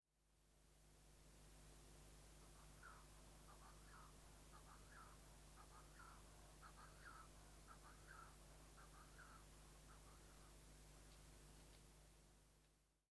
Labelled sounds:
Manx Shearwater (Puffinus puffinus)
- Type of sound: nocturnal flight call
- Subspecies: puffinus
- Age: adult
- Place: Rùm, Highland Council, Scotland, United Kingdom
- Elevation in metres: 10
- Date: 2021-09-04 01:43